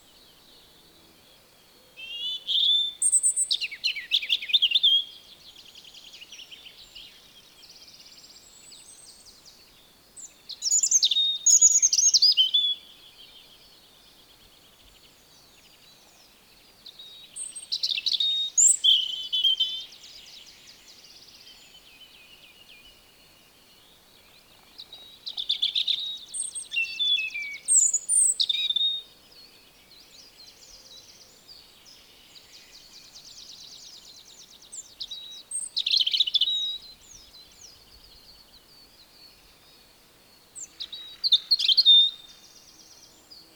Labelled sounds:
European Robin (Erithacus rubecula)
- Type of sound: song